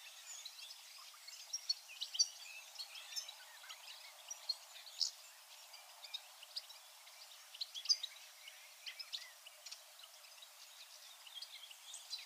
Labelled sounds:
Redwing (Turdus iliacus)